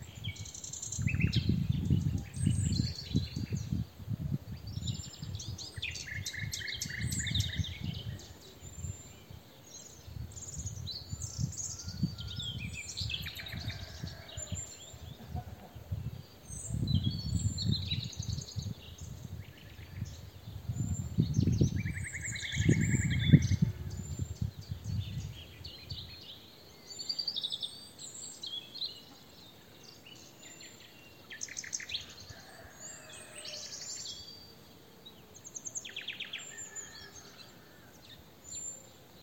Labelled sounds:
Common Nightingale (Luscinia megarhynchos)
- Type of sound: song